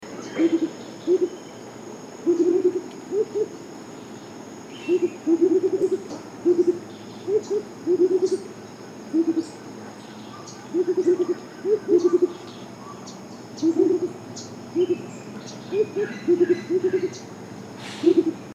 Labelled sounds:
Rufous Motmot (Baryphthengus martii)
- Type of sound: song
- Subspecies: semirufus
- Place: La Selva biological station, Heredia, Costa Rica
- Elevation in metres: 60
- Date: 2019-01-31